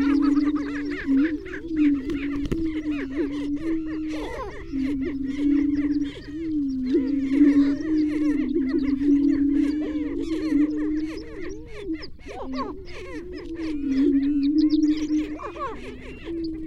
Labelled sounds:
Greater Prairie Chicken (Tympanuchus cupido)
- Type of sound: display